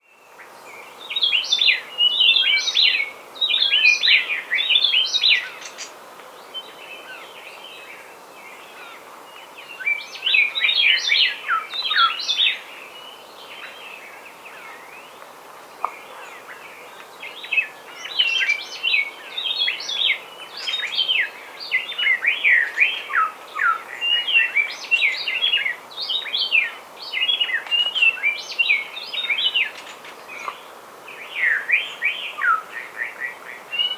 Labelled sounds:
Spot-breasted Wren (Pheugopedius maculipectus)
- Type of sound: song
- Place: Santuario Bosque de Niebla, Mexico
- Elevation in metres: 1400
- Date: 2016-04-12 07:00